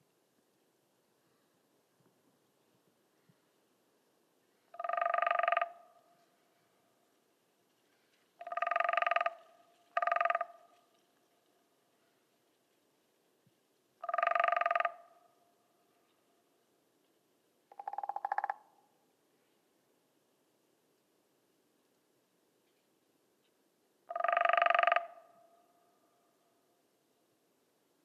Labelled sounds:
Arizona Woodpecker (Leuconotopicus arizonae)
- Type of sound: drumming